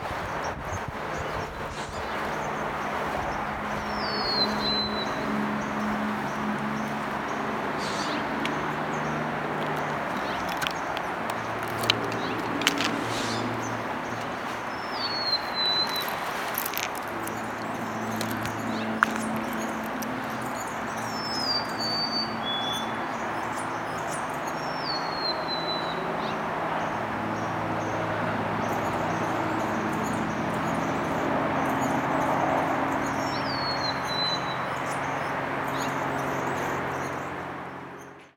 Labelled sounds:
Golden-crowned Sparrow (Zonotrichia atricapilla)